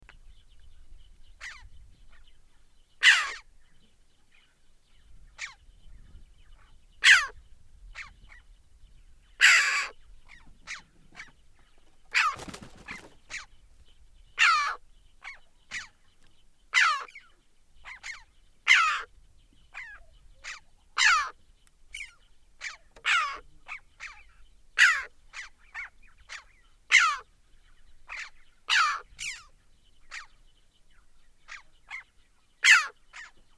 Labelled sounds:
Red-billed Chough (Pyrrhocorax pyrrhocorax)
- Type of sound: call
- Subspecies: brachypus
- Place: Khustain Nuruu National Park, Argalant, Töv, Mongolia
- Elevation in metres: 1600
- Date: 2017-06-04 19:50